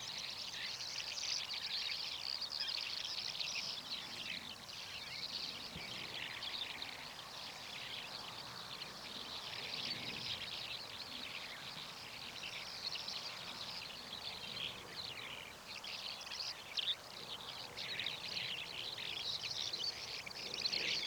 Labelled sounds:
Calandra Lark (Melanocorypha calandra)